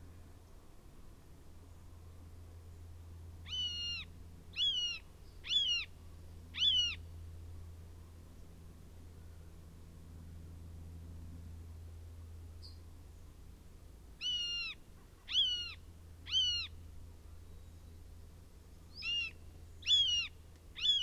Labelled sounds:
Common Buzzard (Buteo buteo)
- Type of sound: call